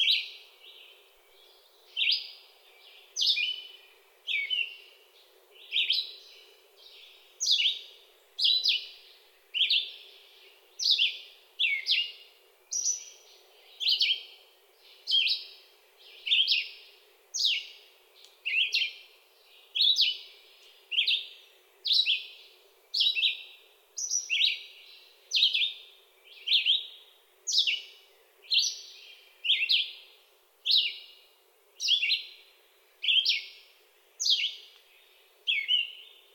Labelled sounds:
Red-eyed Vireo (Vireo olivaceus)
- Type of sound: song